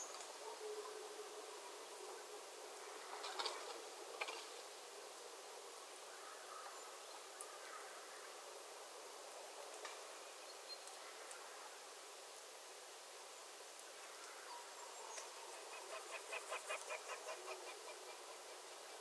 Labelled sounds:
Hazel Grouse (Tetrastes bonasia)
- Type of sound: song